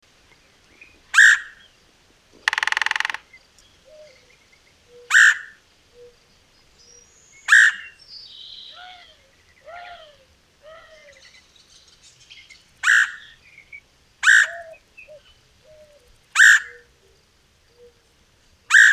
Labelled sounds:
Red-headed Woodpecker (Melanerpes erythrocephalus)
- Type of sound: call, drumming
- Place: Pat Canyon, Cimarron Co., Oklahoma, United States
- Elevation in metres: 1300
- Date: 2014-05-22 10:50
- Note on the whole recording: natural vocalization; 'churr' calls and drumming from one of the same pair as in XC188786, given from the top of a wooden fence post